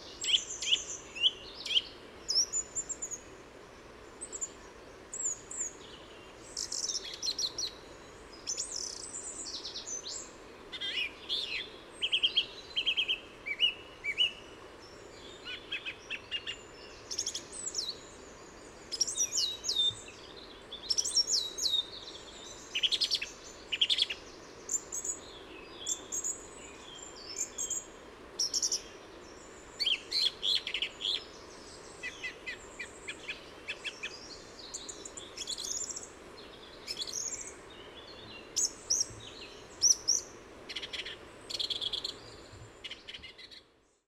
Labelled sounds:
Song Thrush (Turdus philomelos)
- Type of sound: Song at dusk